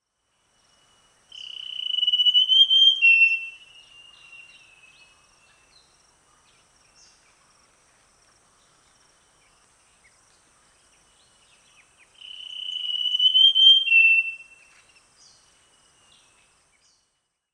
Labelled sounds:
Dark-backed Sibia (Heterophasia melanoleuca)
- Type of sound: song
- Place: Doi Pha Hom Pok National Park, Fang, Chiang Mai, Thailand
- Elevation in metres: 1700
- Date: 2016-03-03 16:30
- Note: Gap between song phrases reduced